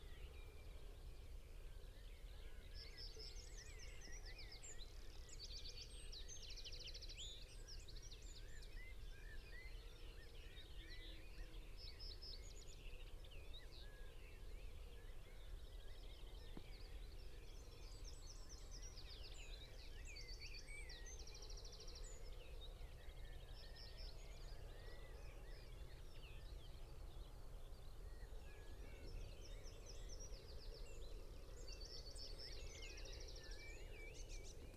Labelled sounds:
Common Reed Bunting (Emberiza schoeniclus)
- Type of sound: song
- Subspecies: schoeniclus
- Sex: male
- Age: adult
- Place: Ryedale District (near Helperthorpe), North Yorkshire, England, United Kingdom
- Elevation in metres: 80
- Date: 2023-04-30 07:47